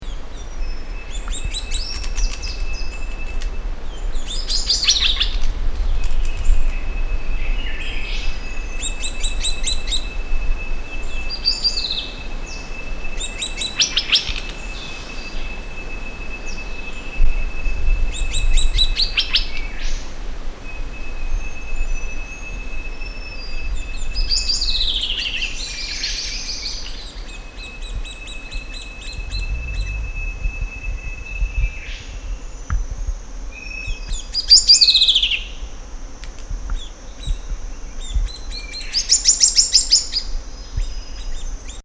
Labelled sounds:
Bridled Honeyeater (Bolemoreus frenatus)
- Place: Mt Lewis, Atherton Tableland, Qld, Australia
- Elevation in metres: 1000